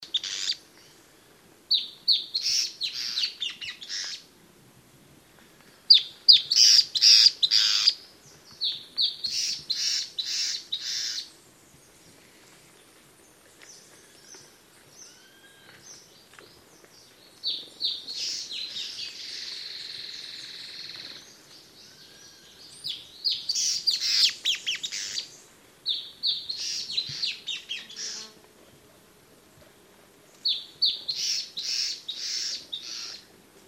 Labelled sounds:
Streak-headed Antbird (Drymophila striaticeps)
- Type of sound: song
- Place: Bosque Shollet, Villa Rica-Oxapampa Road, Pasco, Peru
- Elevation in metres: 2400
- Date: 2015-06-07 08:00